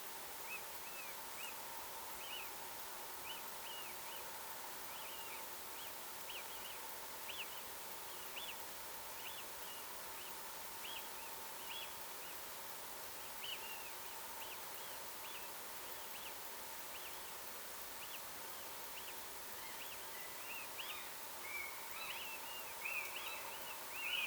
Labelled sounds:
Little Owl (Athene noctua)
- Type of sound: call, song
- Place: Villepreux, Yvelines, Île-de-France, France
- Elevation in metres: 80
- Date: 2020-03-19 00:00